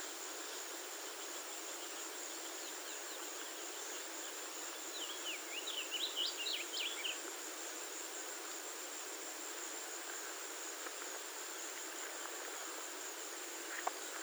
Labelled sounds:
Grey-crowned Yellowthroat (Geothlypis poliocephala)
- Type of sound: song